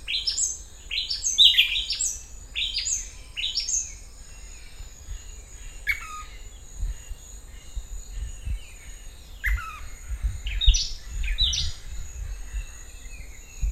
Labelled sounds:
Riverside Wren (Cantorchilus semibadius)
- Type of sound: song